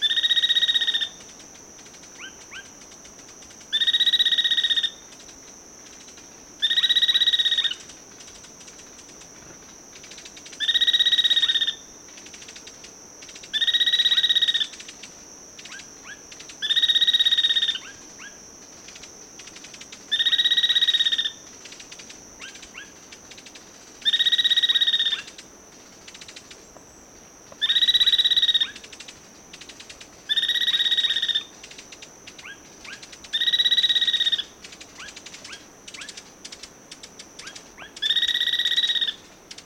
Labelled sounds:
Spillmann's Tapaculo (Scytalopus spillmanni)
- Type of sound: song